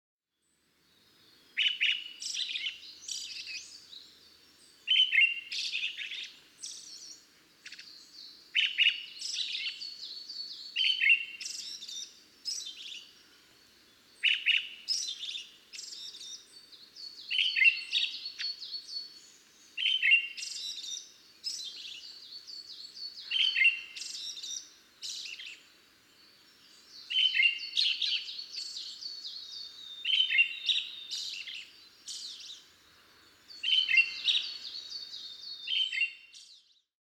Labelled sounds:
Brown-headed Thrush (Turdus chrysolaus)
- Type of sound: song
- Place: Mount Fuji east side, Japan
- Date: 2015-05-20 10:00